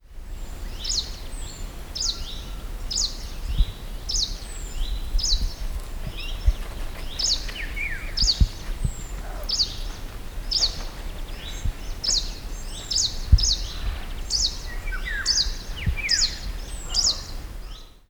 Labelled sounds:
Greenish Warbler (Phylloscopus trochiloides)
- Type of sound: alarm call, call
- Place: Gmina Goniądz (near Goniądz), moniecki, podlaskie, Poland
- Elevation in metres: 120
- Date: 2018-07-16 05:30